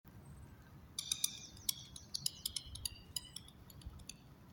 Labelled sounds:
Common Moorhen (Gallinula chloropus)
- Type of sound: call
- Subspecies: chloropus
- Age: adult
- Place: Arrondissement de Chartres (near Chartres), Eure-et-Loir, Centre-Val de Loire, France
- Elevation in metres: 120
- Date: 2020-12-12 17:28
- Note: Combat entre deux individus. L'un des deux individus attaque pinça l'aile de l'autre qui poussa des cris. Il y a eut plus de peur que de mal